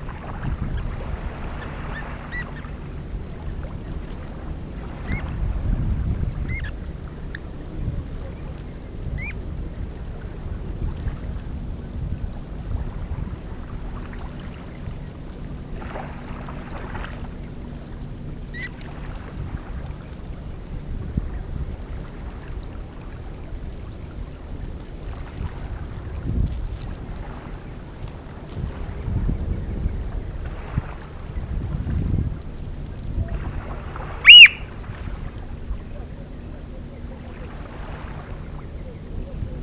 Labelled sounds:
Eurasian Oystercatcher (Haematopus ostralegus)
- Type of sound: call